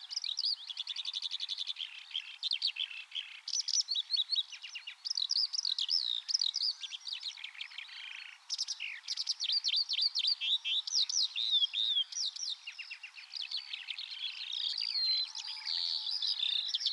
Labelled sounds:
Eurasian Skylark (Alauda arvensis)
- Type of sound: song